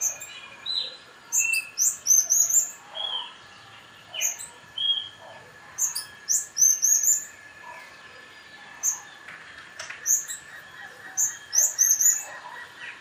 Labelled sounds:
Crowned Slaty Flycatcher (Griseotyrannus aurantioatrocristatus)
- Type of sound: song